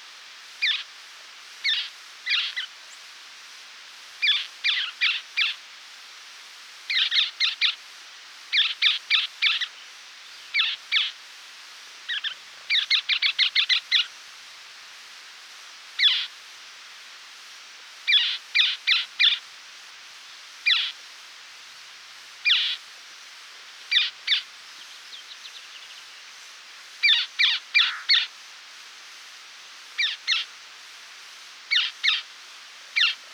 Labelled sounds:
Rusty-backed Antwren (Formicivora rufa)